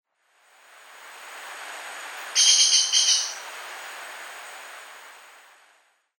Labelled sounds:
Squirrel Cuckoo (Piaya cayana)
- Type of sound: call
- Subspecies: nigricrissa
- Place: Pichincha: Calacalí-Nanegalito road, Ecuador
- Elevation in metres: 1850